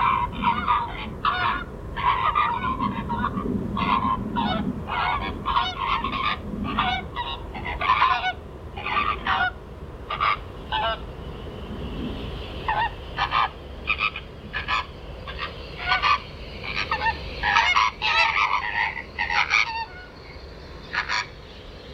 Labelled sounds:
Greater Flamingo (Phoenicopterus roseus)
- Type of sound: nocturnal flight call